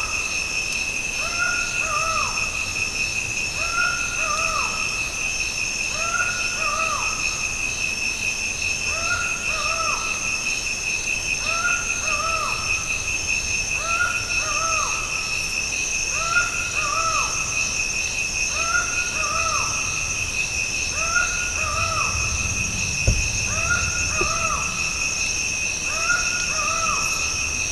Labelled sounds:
Laughing Falcon (Herpetotheres cachinnans)
- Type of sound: song